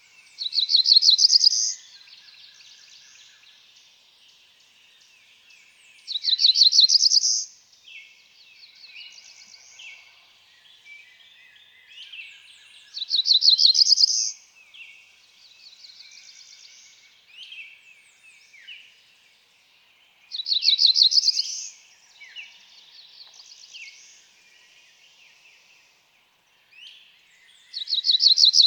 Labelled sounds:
Cerulean Warbler (Setophaga cerulea)